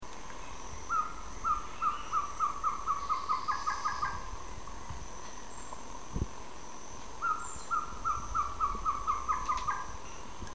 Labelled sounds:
Blackish-grey Antshrike (Thamnophilus nigrocinereus)
- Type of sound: song
- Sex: male
- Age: adult
- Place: Caracaraí, Roraima, Brazil
- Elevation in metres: 50
- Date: 2022-01-10 10:55